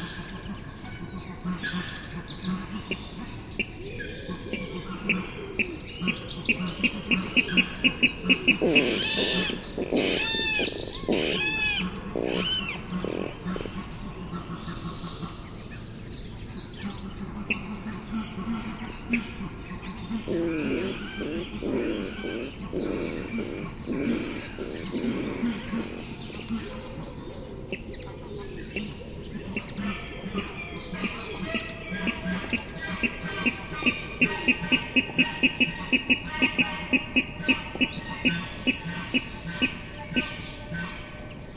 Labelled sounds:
Water Rail (Rallus aquaticus)